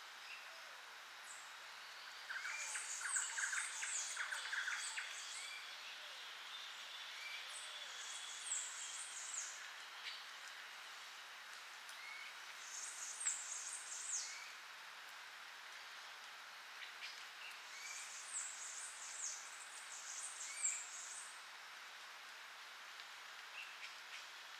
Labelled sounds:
Bananaquit (Coereba flaveola)
- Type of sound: song